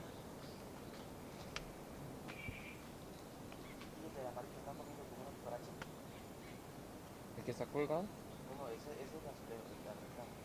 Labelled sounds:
Southern Mountain Cacique (Cacicus chrysonotus)